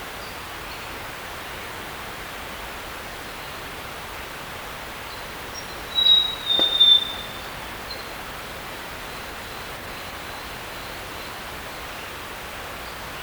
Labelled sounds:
Swynnerton's Robin (Swynnertonia swynnertoni)
- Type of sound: song